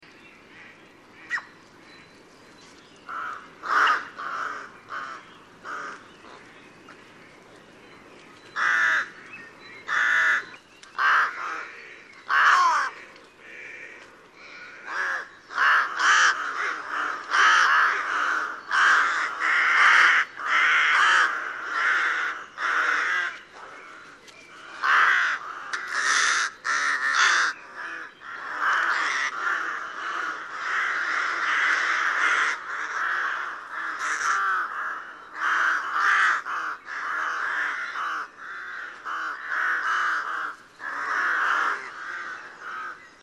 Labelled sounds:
Rook (Corvus frugilegus)
- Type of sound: call
- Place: Sjöbo, Skåne, Sweden
- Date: 2006-04-09